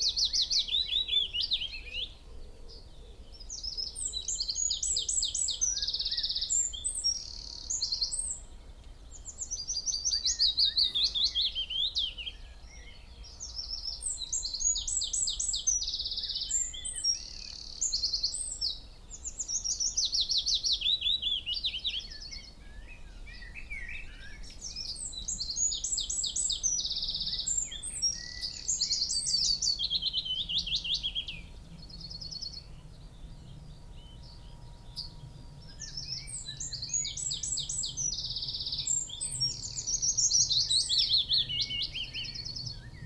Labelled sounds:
Willow Warbler (Phylloscopus trochilus)
- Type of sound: song